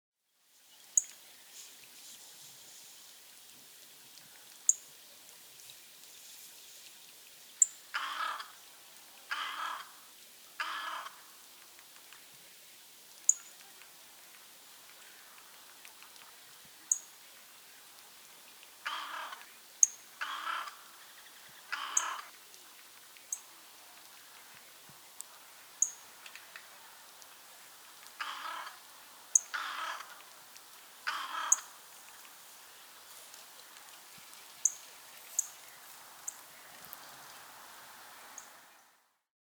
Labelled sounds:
Rustic Bunting (Emberiza rustica)
- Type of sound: call
- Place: Shahe Reservoir, China
- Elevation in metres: 40
- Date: 2021-02-04 16:00